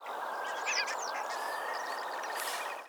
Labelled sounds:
Eurasian Whimbrel (Numenius phaeopus)
- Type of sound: flight call
- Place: Viikki-Vanhankaupunginlahti, Helsinki, Uusimaa, Finland
- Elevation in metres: 0
- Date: 2020-05-08 07:00
- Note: A single bird migrating over fields of Viikki